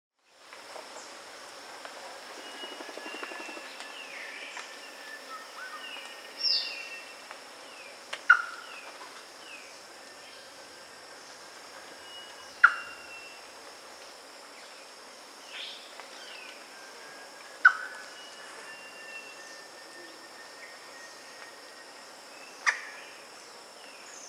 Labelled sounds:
Crinkle-collared Manucode (Manucodia chalybatus)
- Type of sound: call
- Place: Agogo Range, Southern Highlands Province, Papua New Guinea
- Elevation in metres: 1400
- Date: 2022-09-17 09:05
- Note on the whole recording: Two birds present. Calls and wingbeats